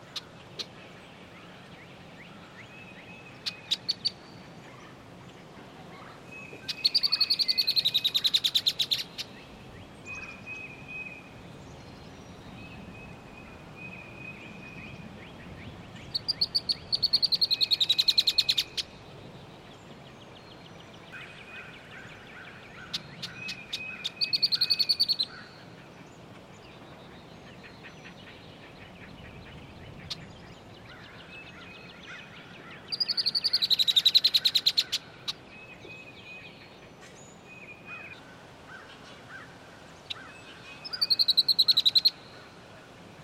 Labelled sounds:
Red-winged Blackbird (Agelaius phoeniceus)
- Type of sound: call